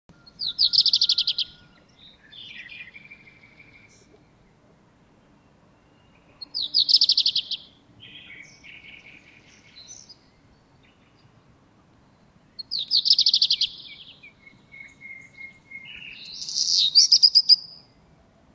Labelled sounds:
Black Redstart (Phoenicurus ochruros)
- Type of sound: song
- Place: Oder-Spree (near Storkow (Mark)), Brandenburg, Germany
- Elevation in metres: 30
- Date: 2015-04-22 05:05